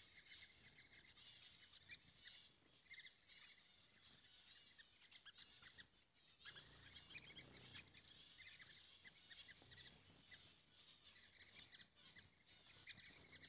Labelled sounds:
Painted Finch (Emblema pictum)